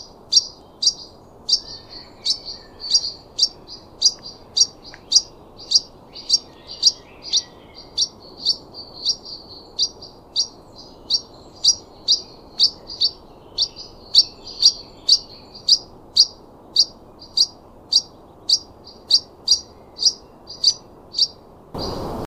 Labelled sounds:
European Pied Flycatcher (Ficedula hypoleuca)
- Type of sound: song